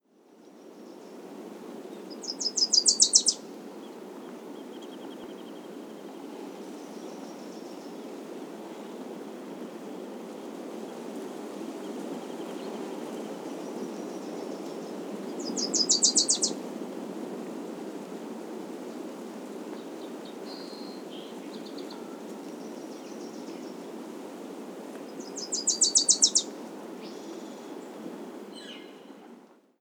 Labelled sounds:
Wilson's Warbler (Cardellina pusilla)
- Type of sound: song
- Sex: male
- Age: adult
- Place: Coon Creek Trail, Montana de Oro State Park, California, United States
- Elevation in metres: 50
- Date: 2022-05-22 9:08